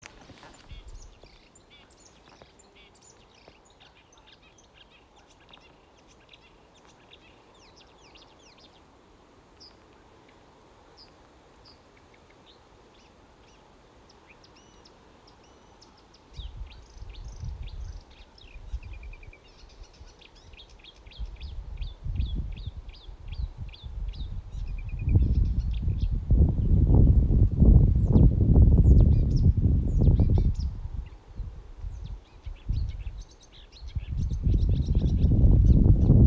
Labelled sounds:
Marsh Warbler (Acrocephalus palustris)
- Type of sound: song
- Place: Strängnäs Municipality, Södermanlands län, Sweden
- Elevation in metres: 10
- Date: 2019-05-31 08:40